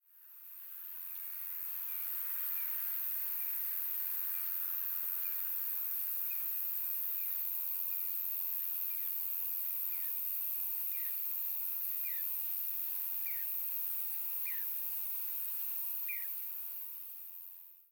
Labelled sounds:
Eurasian Dotterel (Charadrius morinellus)
- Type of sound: nocturnal flight call
- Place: Cassen, Landes, Nouvelle-Aquitaine, France
- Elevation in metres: 50
- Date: 2020-09-04 22:31
- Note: High pass filter (1200 Hz, 12db), fade in, fade out, amplification +5db